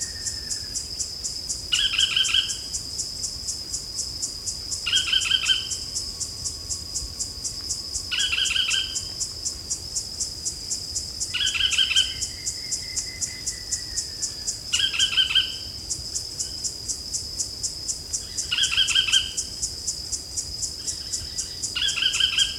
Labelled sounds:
White-eyed Foliage-gleaner (Automolus leucophthalmus)
- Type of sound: song